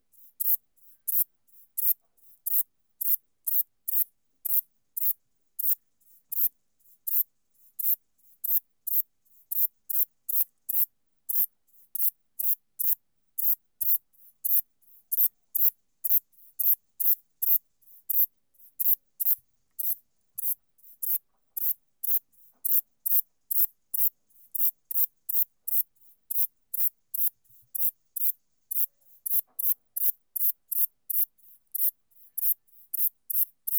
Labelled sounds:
Ephippiger diurnus
- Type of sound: calling song